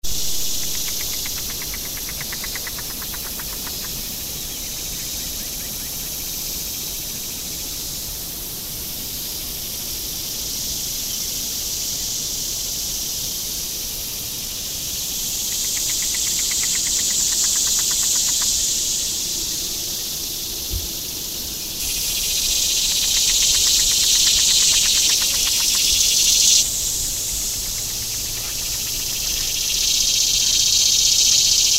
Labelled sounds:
Yellow-billed Cuckoo (Coccyzus americanus)
- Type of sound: song
- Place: United States Rankin Bottoms, White Pine, Tennessee, United States
- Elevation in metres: 100
- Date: 2010-07-21